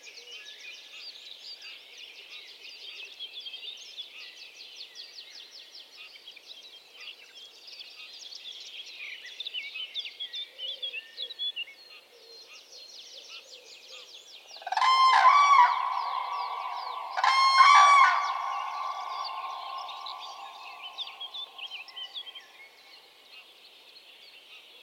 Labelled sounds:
Common Crane (Grus grus)
- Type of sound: song